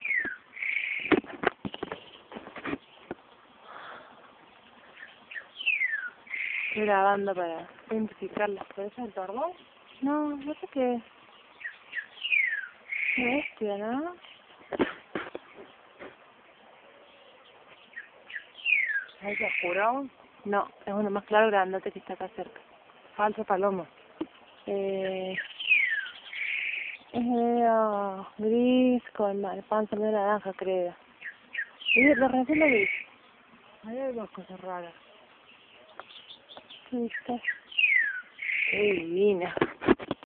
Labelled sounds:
Blue-grey Saltator (Saltator coerulescens)
- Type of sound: call
- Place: Punilla Department, Cordoba, Argentina
- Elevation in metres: 800
- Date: 2013-01-17 08:30